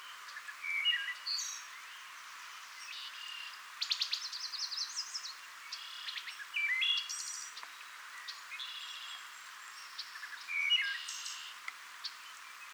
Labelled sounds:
Wood Thrush (Hylocichla mustelina)
- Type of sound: song